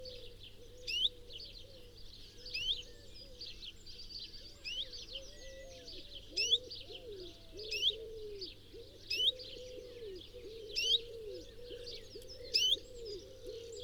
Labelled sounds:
Common Chiffchaff (Phylloscopus collybita)
- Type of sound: call
- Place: Ryedale District (near Helperthorpe), North Yorkshire, England, United Kingdom
- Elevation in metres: 80
- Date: 2017-07-09 04:56